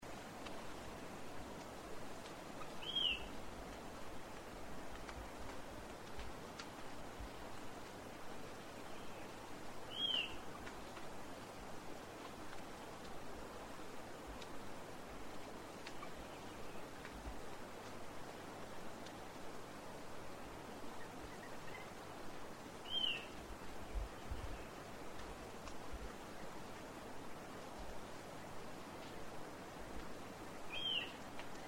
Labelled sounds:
Ochre-fronted Antpitta (Grallaricula ochraceifrons)
- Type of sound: song
- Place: below Abra Patricia, Peru
- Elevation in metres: 1850
- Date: 2006-06-05 08:30
- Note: resonse to playback